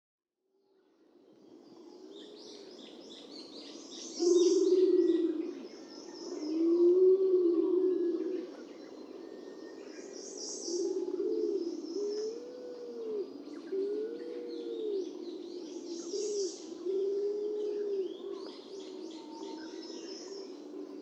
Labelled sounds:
Japanese Wood Pigeon (Columba janthina)
- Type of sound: call, song
- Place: Tairo-Ike, Miyakejima, Japan
- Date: 2015-05-22 6:00